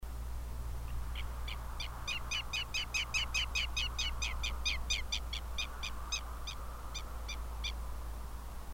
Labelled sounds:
Andean Lapwing (Vanellus resplendens)
- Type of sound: alarm call
- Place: Abra Malaga, Cuzco, Peru
- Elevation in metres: 4000
- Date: 2011-11-18 09:05
- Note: Two agitated birds in grassland/marshy area just over the high pass (when coming from Ollantaytambo). Altitude is a rough estimate. Recorded during foggy/cloudy weather